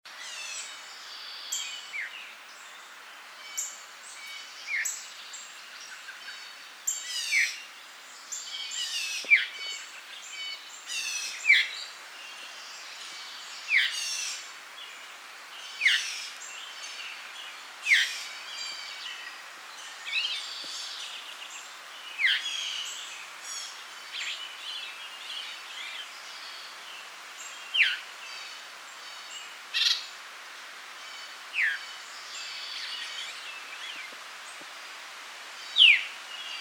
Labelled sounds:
Veery (Catharus fuscescens)
- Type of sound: call, subsong
- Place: W Lancaster, Lancaster Co., Pennsylvania, United States
- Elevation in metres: 130
- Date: 2012-05-08 08:00
- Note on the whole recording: Natural calls and some subsong from a bird (same as in XC100717) perched (unseen) about 6m up in dense maple and hemlock at border of suburban yard